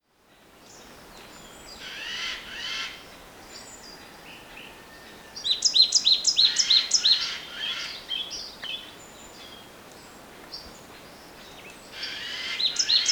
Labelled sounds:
Eurasian Jay (Garrulus glandarius)
- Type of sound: call
- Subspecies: cervicalis
- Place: Ain Soltane, Ghardimaou, Jendouba, Tunisia
- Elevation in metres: 900
- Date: 2015-05-15 07:30